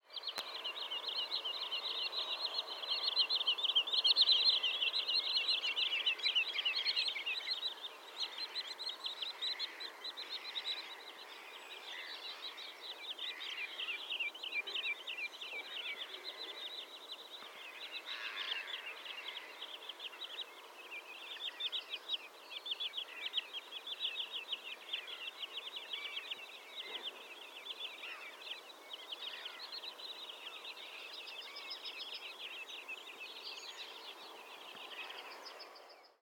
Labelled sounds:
Wood Sandpiper (Tringa glareola)
- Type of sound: flight call
- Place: Bro, Upplands-Bro Municipality, Stockholms län, Sweden
- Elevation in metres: 10
- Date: 2022-05-09 07:30